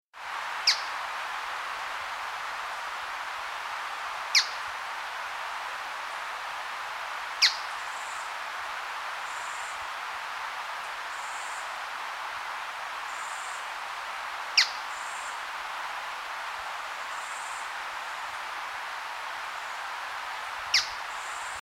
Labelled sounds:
Ash-colored Tapaculo (Myornis senilis)
- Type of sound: call
- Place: R.N. Rio Blanco, Caldas, Colombia
- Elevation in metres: 2600
- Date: 2009-12-29 15:15